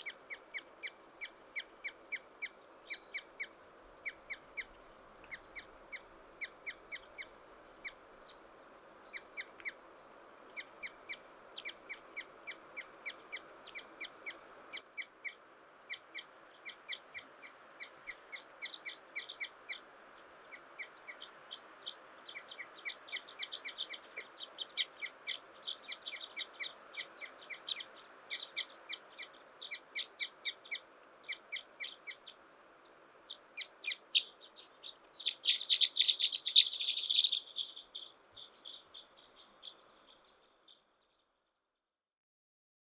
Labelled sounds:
Red Crossbill (Loxia curvirostra)